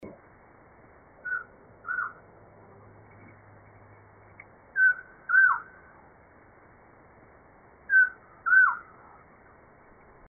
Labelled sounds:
Crested Quetzal (Pharomachrus antisianus)
- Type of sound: song
- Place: Camino a las Torres - La Ruidosa, Colombia
- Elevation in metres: 2200
- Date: 2021-01-18 10:30